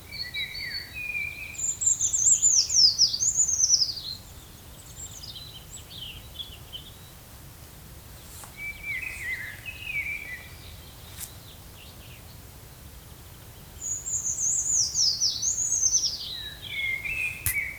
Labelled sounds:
Eurasian Treecreeper (Certhia familiaris)
- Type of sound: song
- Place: Pallars Sobirà, Lérida, Cataluña, Spain
- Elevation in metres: 1600
- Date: 2019-05-21 20:00